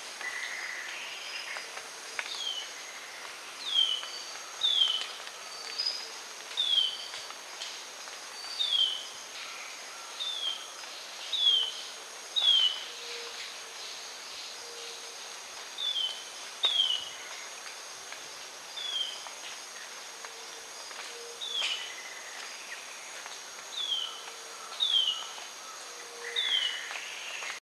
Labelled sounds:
Alagoas Antwren (Myrmotherula snowi)
- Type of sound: song